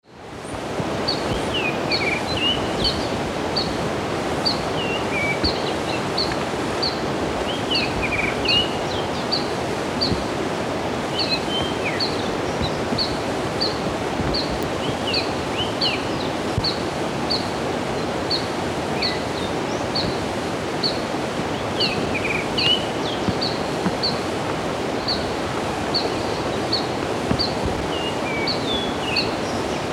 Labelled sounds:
Orange-banded Flycatcher (Nephelomyias lintoni)
- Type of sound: dawn song
- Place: Zamora-Chinchipe: Quebrada Calderón, upper Río Isimanchi, Cordillera Las Lagunillas, Ecuador
- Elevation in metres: 3000
- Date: 1996-02-17 06:10